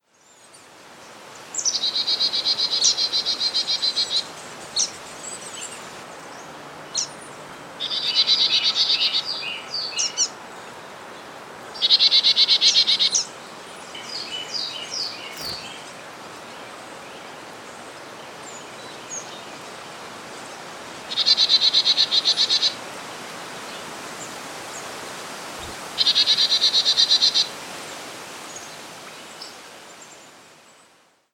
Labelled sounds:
Carolina Chickadee (Poecile carolinensis)
- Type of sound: alarm call
- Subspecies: carolinensis
- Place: Skidaway Island, Chatham County, GA USA, United States
- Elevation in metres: 0
- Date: 2019-06-17 16:30
- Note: A microphone with furry cover placed in the bird garden caused alarm for several common species. In this case the chickadee is repeated its ordinary song and extending it. According to reports the longer the extended dee-dee-dee the more disturbed the bird is